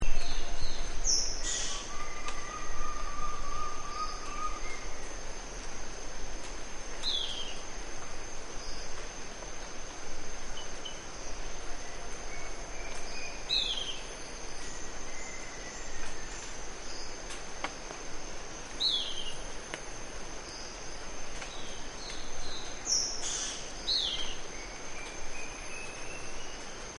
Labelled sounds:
Round-tailed Manakin (Ceratopipra chloromeros)
- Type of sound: song
- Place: Manu Learning Center, Madre de Dios, Peru
- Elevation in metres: 500
- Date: 2011-06-16 07:02